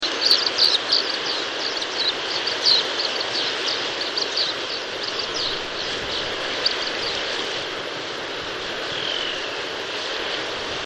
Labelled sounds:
Drakensberg Rockjumper (Chaetops aurantius)
- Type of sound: call
- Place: Sani Pass, South Africa
- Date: 2007-01-01